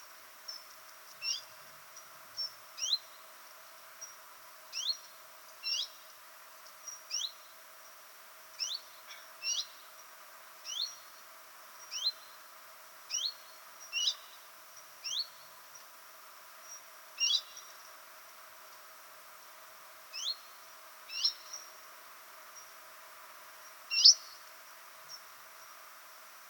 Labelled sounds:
Common Chiffchaff (Phylloscopus collybita)
- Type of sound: call